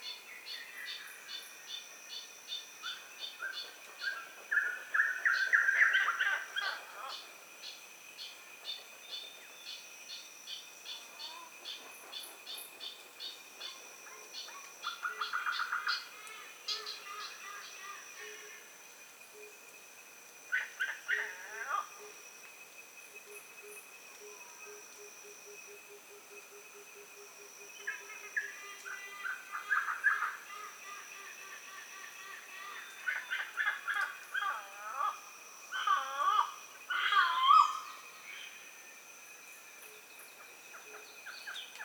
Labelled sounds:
Yellow-casqued Hornbill (Ceratogymna elata)